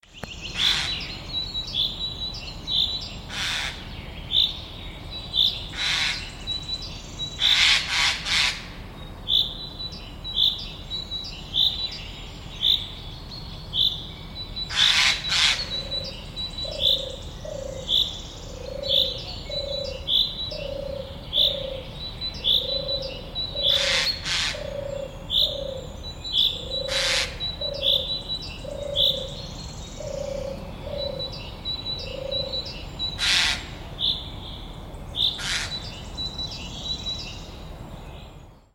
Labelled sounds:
Eurasian Jay (Garrulus glandarius)
- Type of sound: song
- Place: Berlin, Berlin, Germany
- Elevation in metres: 70
- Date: 2015-02-01 00:00